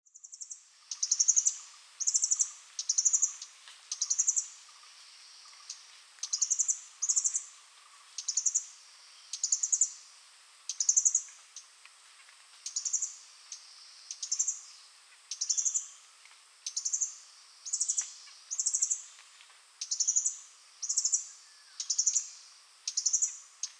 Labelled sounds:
Fire-breasted Flowerpecker (Dicaeum ignipectus)
- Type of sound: song
- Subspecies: ignipectus
- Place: Tambon Nong Bua, Amphoe Chai Prakan, Chang Wat Chiang Mai, Thailand
- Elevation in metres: 1400
- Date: 2016-02-24 12:00